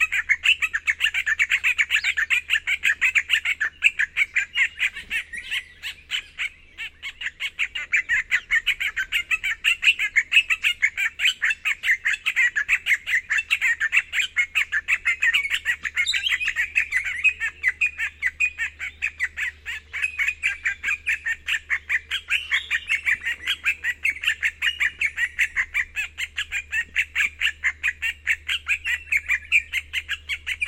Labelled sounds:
Grand Comoro Bulbul (Hypsipetes parvirostris)
- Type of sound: call